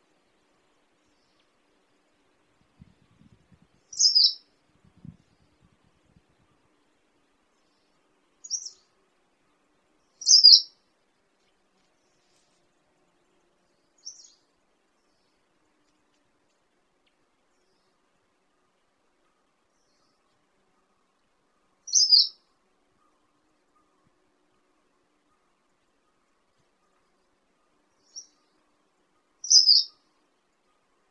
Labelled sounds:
Davison's Leaf Warbler (Phylloscopus intensior)